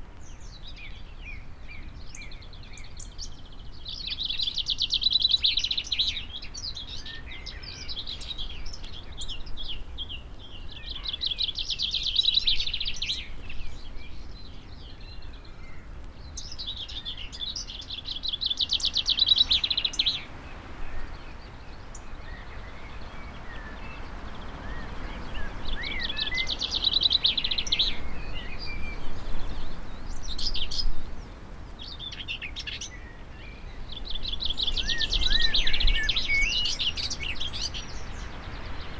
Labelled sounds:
Common Blackbird (Turdus merula)